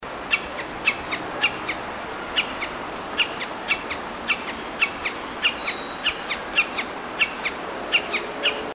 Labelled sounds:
Velasquez's Woodpecker (Melanerpes santacruzi)
- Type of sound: call
- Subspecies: santacruzi
- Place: Parque Ecologico Jacarandes de Cayala, Guatemala
- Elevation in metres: 1400
- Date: 2013-03-03 16:00